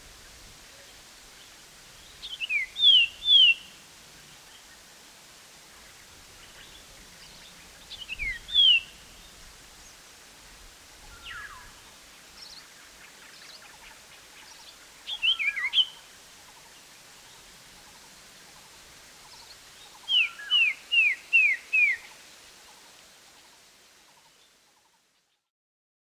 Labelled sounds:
Common Iora (Aegithina tiphia)
- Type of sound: song